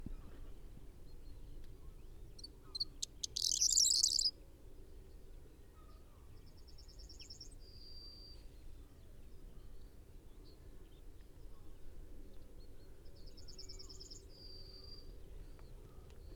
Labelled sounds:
Corn Bunting (Emberiza calandra)
- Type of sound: song
- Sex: male, uncertain
- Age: adult
- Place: Ryedale District, (near West Lutton), North Yorkshire, England, United Kingdom
- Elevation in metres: 90
- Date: 2020-03-20 06:54
- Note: Corn bunting song ... parabolic dpa 4060s to MixPre3 ... not filtered ... background noise